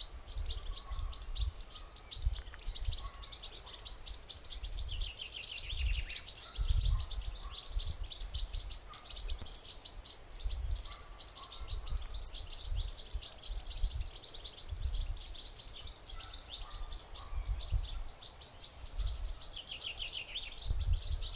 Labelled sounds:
European Goldfinch (Carduelis carduelis)
- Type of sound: begging call